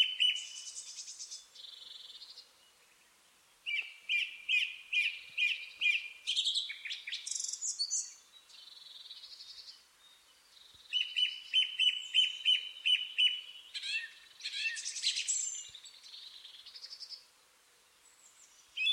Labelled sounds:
Song Thrush (Turdus philomelos)
- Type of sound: song